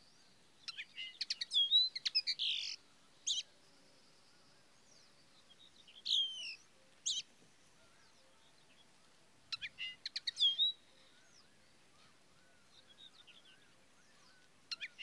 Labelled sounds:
Common Linnet (Linaria cannabina)
- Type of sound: song
- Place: Asköviken, Västerås, Sweden
- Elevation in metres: 10
- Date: 2015-06-13 03:19
- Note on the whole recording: Song from a reed in an open field close to the water